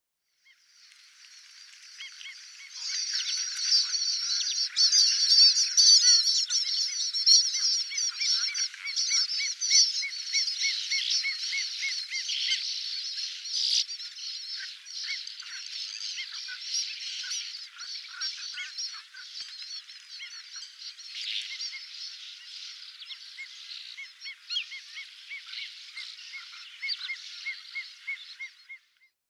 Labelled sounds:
Brown-throated Martin (Riparia paludicola)
- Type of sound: call
- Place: Lake Awassa, Ethiopia
- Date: 2015-12-16 18:00
- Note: Presumably alarm call of large flock due to Pallid Harrier flying by